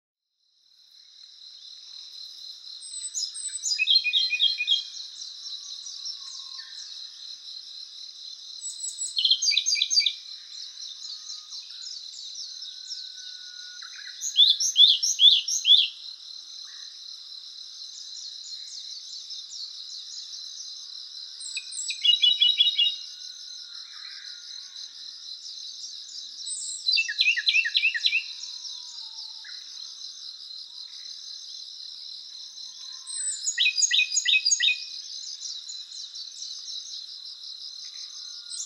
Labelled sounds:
Okinawa Robin (Larvivora namiyei)
- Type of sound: song
- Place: Yambaru area, Okinawa, Japan
- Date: 2015-05-29 5:30